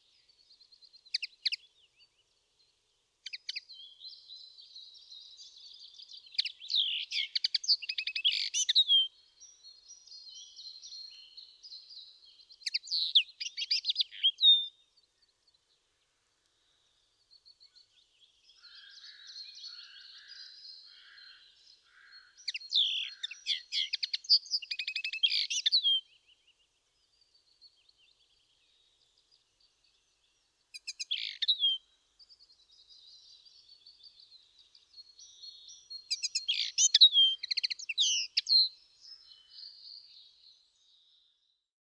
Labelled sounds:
Common Linnet (Linaria cannabina)
- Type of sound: song